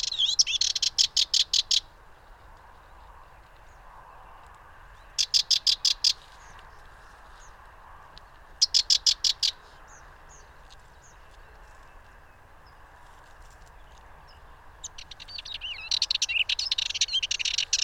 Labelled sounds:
Sardinian Warbler (Curruca melanocephala)
- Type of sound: song